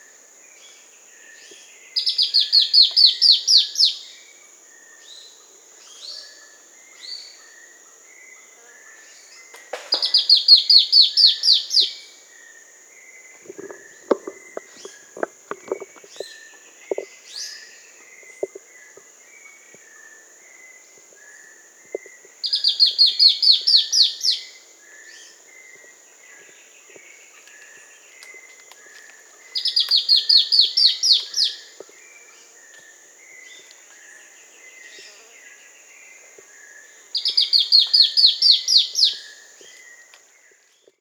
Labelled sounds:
Black-throated Antbird (Myrmophylax atrothorax)
- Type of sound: song